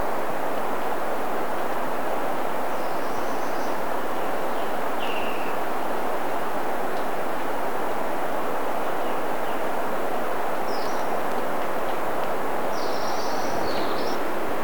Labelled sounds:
Grey-rumped Swift (Chaetura cinereiventris)
- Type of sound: flight call
- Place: Parque Regional Barbas-Bremen, Filandia, Quindio. Sector Barbas, Colombia
- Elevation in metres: 1900
- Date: 2007-12-17 11:20
- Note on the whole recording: Ref: OHM15A 0158